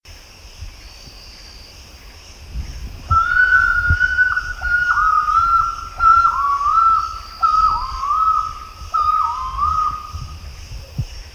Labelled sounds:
Sumatran Ground Cuckoo (Carpococcyx viridis)
- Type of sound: call
- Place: Way Titias, Bukit Barisan Selatan NP, Lampung, Sumatra, Indonesia
- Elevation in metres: 700
- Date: 2014-09-03 11:18
- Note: The "basic" call can be repeated several times, i have heard up to 6 times, here is 5, with a decreasing pitch and intensity